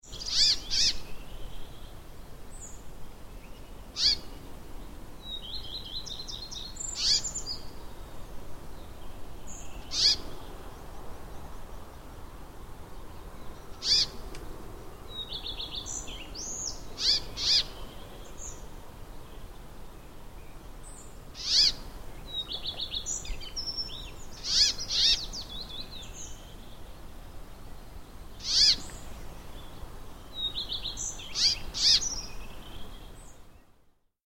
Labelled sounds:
Brambling (Fringilla montifringilla)
- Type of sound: call
- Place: Hotelli Kuusamon Portti, Kajaanintie 151, 93999 Kuusamo, Finland
- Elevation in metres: 214
- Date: 2011-06-04 04:21
- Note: same bird as XC81177